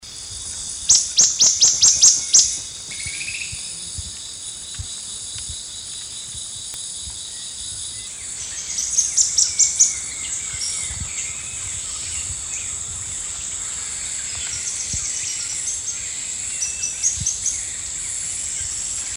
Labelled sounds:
Plain Xenops (Xenops minutus)
- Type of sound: call
- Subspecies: obsoletus
- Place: Orellana: 'Maxus' road km 37 (27 km SSE Pompeya), Ecuador
- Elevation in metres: 250
- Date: 1994-11-08 16:00